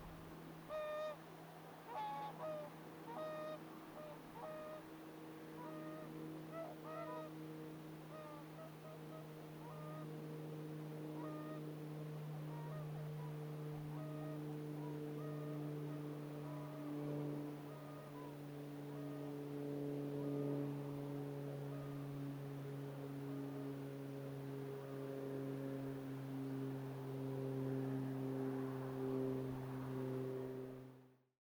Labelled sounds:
Whooper Swan (Cygnus cygnus)
- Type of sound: flight call